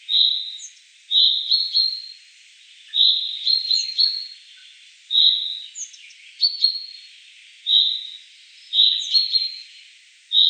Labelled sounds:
Common Chaffinch (Fringilla coelebs)